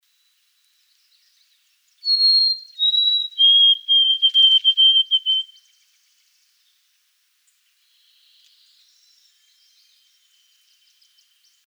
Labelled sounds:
White-throated Sparrow (Zonotrichia albicollis)
- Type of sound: song
- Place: Luyben Mainline Access Road, Liard Highway, British Columbia, Canada
- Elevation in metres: 500
- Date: 2014-06-15 16:41